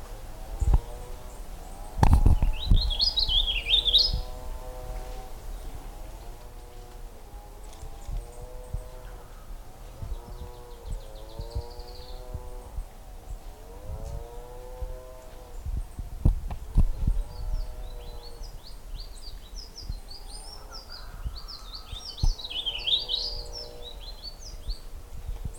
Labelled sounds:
Brown-capped Vireo (Vireo leucophrys)